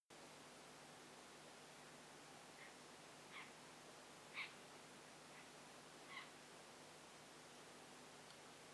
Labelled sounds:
Common Snipe (Gallinago gallinago)
- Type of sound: flight call, nocturnal flight call
- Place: Arnhem, Arnhem, Gelderland, Netherlands
- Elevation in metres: 10
- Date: 2016-10-31 02:05